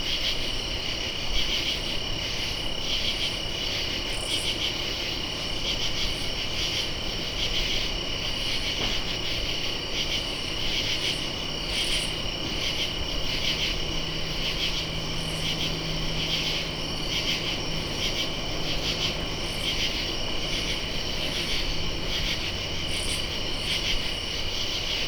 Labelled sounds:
Pine Tree Cricket (Oecanthus pini)
- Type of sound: calling song